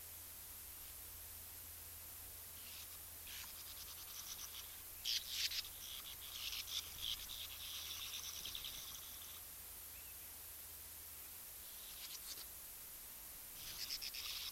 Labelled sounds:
Sand Martin (Riparia riparia)